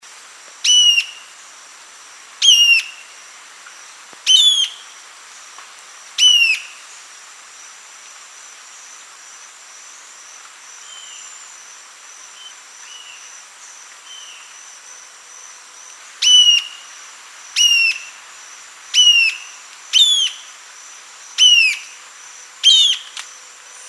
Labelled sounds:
Purus Jacamar (Galbalcyrhynchus purusianus)
- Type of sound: call
- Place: Peru Manu Wildlife Centre, Madre de Dios, Peru
- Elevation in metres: 260
- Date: 2003-05-21 10:55